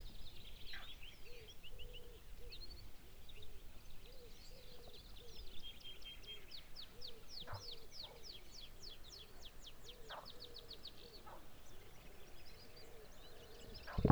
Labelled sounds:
Common Wood Pigeon (Columba palumbus)
- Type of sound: song
- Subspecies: azorica
- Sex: male
- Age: adult
- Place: Escampadouro, Angra do Heroísmo, Azores, Portugal
- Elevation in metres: 500
- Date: 2023-04-12 09:11